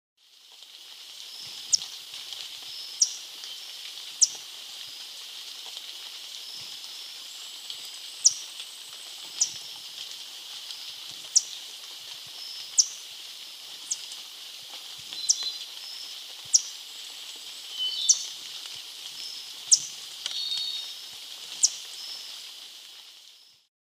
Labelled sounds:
Empress Brilliant (Heliodoxa imperatrix)
- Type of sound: call, feeding calls
- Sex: female
- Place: Carchi: Chilma, Ecuador
- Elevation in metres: 2205
- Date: 2002-03-03 12:35
- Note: Moore et al. 2013: Bird Sounds of Ecuador DVD Abbreviated and filtered version of XC276067